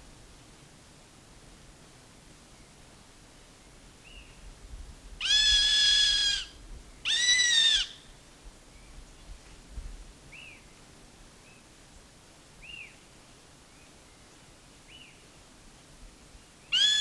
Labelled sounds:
White-throated Hawk (Buteo albigula)
- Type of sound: call